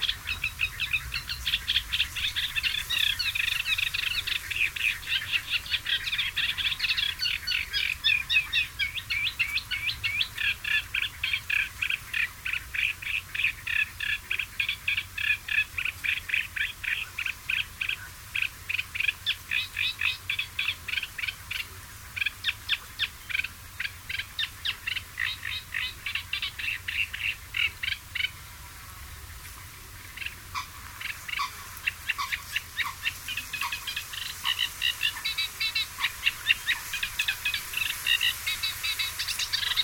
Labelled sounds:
Eurasian Reed Warbler (Acrocephalus scirpaceus)
- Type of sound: song